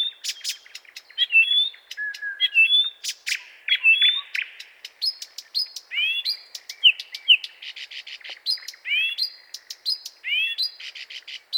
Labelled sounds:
Blyth's Reed Warbler (Acrocephalus dumetorum)
- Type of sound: song